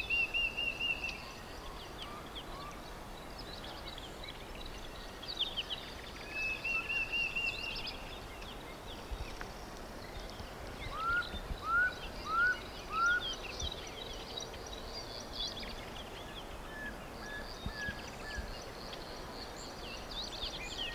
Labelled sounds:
Common Scimitarbill (Rhinopomastus cyanomelas)
- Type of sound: call